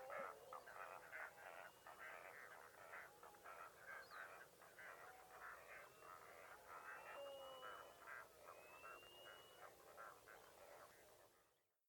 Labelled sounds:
Blue Korhaan (Eupodotis caerulescens)